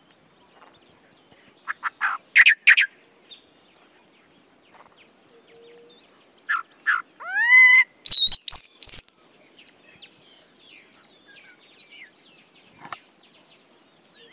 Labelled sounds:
Long-tailed Mockingbird (Mimus longicaudatus)